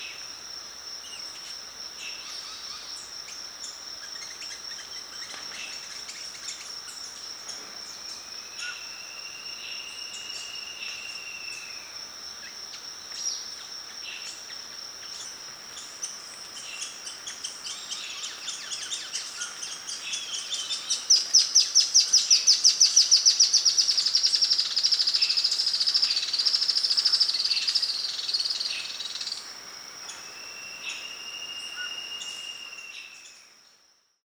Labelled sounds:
Pink-legged Graveteiro (Acrobatornis fonsecai)